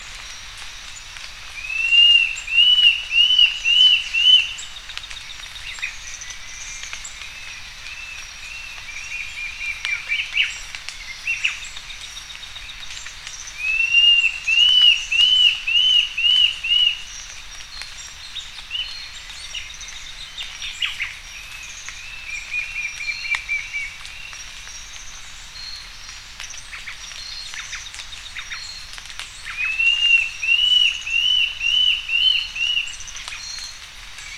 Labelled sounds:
Tufted Antshrike (Mackenziaena severa)
- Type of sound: song
- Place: Boa Nova humid area, Bahia, Brazil
- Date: 2004-02-05 05:30
- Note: ID certainty 90%. (Archiv. tape 307 side B track 2 seq. A)